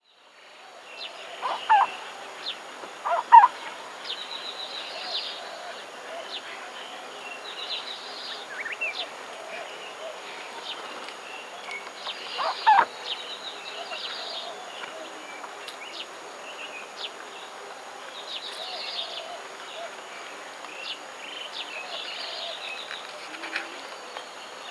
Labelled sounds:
Lineated Barbet (Psilopogon lineatus)
- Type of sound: call
- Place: Nam Kham Nature Reserve, Chiang Saen District, Chiang Rai, Thailand
- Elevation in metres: 360
- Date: 2023-03-04 12:31